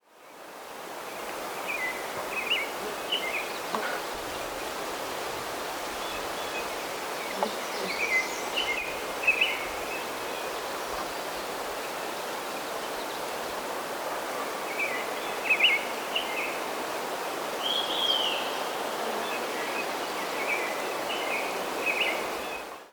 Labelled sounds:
American Robin (Turdus migratorius)
- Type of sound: song
- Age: adult
- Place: Little Kennebago Lake, Franklin Co., Maine, United States
- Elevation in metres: 550
- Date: 2017-06-09 16:00
- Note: natural vocalization along lake edge and inlet stream